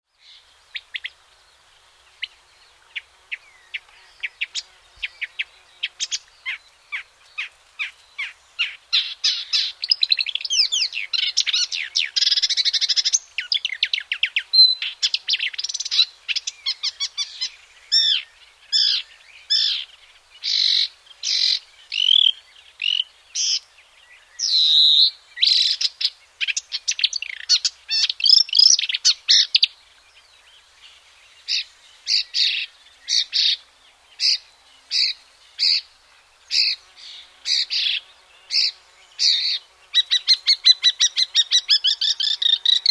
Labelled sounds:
Marsh Warbler (Acrocephalus palustris)
- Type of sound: song
- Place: Domanín, Jindřichův Hradec District, South Bohemian Region, Czech Republic
- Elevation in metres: 440
- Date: 2016-06-23 08:00
- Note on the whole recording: Territorial song of male on edge of a small reedbed. Lots of mimicry of other species starting with Quail, Blackbird, Jackdaw, Sedge Warbler, Common Tern, Starling